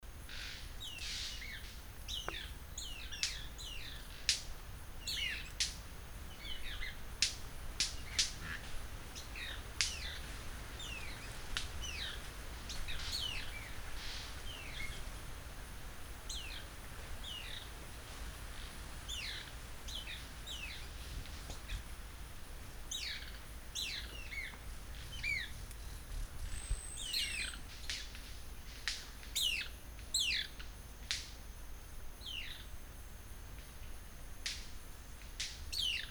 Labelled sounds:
Golden-collared Manakin (Manacus vitellinus)
- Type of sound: song, wing snaps, wing whirrs
- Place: Torti, San Francisco Nature Reserve, Panama
- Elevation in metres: 320
- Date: 2017-02-08 14:51